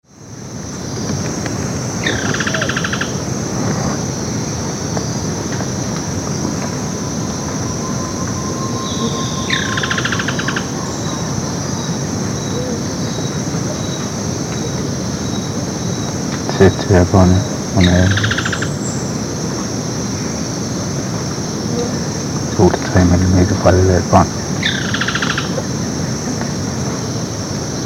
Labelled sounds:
Collared Trogon (Trogon collaris)
- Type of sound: call
- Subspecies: collaris
- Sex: male
- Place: Morona-Santiago: e-slope Cord. de Cutucú: Uuntsuants, Ecuador
- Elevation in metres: 1000
- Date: 2002-01-27 17:28